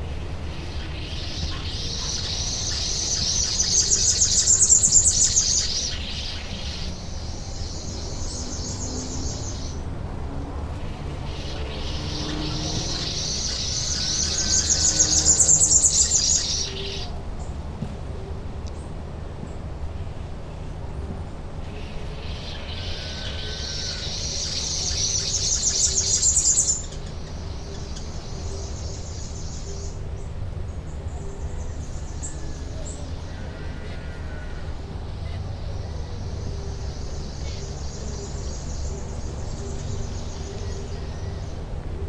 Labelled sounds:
Bananaquit (Coereba flaveola)
- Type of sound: song